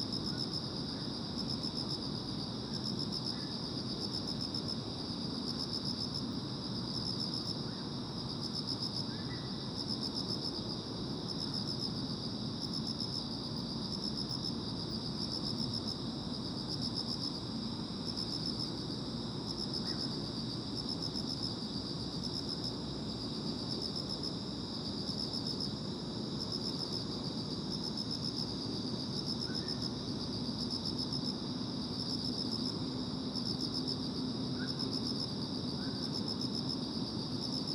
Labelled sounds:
Black-crowned Night Heron (Nycticorax nycticorax)